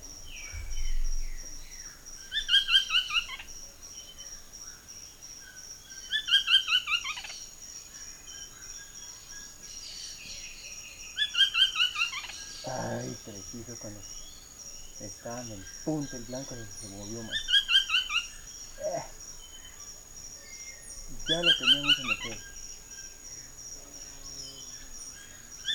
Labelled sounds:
Buff-throated Foliage-gleaner (Automolus ochrolaemus)